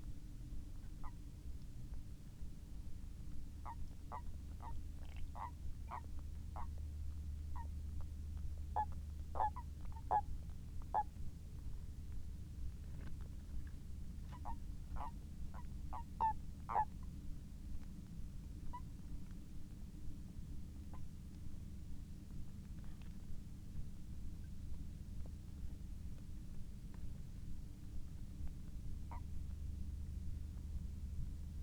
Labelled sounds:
Common Toad (Bufo bufo)
- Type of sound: advertisement call